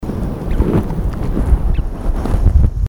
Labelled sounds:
Chestnut-collared Longspur (Calcarius ornatus)
- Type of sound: flight call
- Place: Griffith Park (near Los Angeles), Los Angeles County, California, United States
- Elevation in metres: 300
- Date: 2022-10-08 09:00